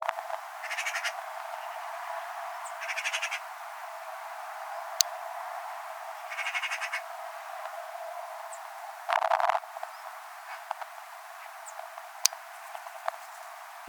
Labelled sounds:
Eurasian Magpie (Pica pica)
- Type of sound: call
- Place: Bylym, Elbrusskiy rayon, Kabardino-Balkarskaya Republits, Russian Federation
- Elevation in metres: 1100
- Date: 2016-10-11 08:00